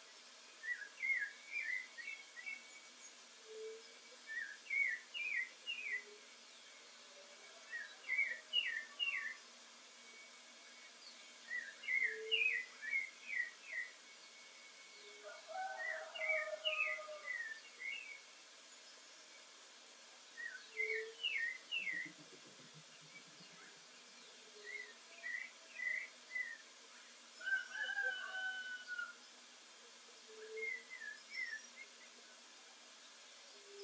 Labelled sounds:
White-tipped Dove (Leptotila verreauxi)
- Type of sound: song